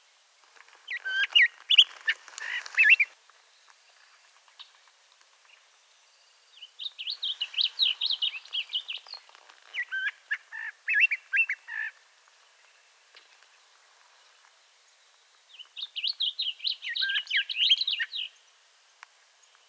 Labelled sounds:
Curve-billed Thrasher (Toxostoma curvirostre)